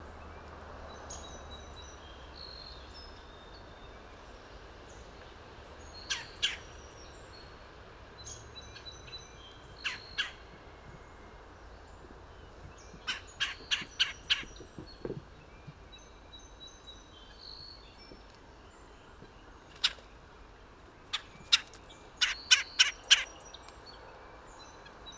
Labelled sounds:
Red-bellied Woodpecker (Melanerpes carolinus)
- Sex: male
- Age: adult
- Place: Sweepstakes Rd & Cutstail Dr (near Gaithersburg), Montgomery County, Maryland, United States
- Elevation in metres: 180
- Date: 2024-02-11 11:00